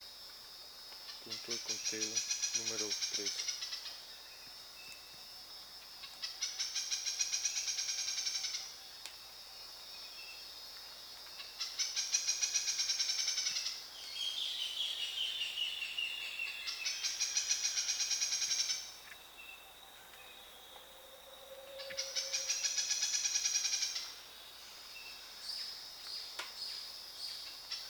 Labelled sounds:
Lineated Foliage-gleaner (Syndactyla subalaris)
- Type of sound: call, song, dawn chorus
- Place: Parque Regional Barbas-Bremen, Filandia, Quindio. Sector Bremen-La Popa, Colombia
- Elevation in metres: 1850
- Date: 2007-12-02 05:45